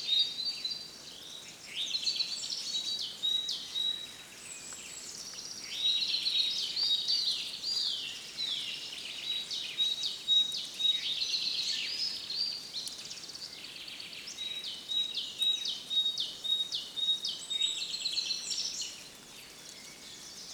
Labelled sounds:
Great Tit (Parus major)
- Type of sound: song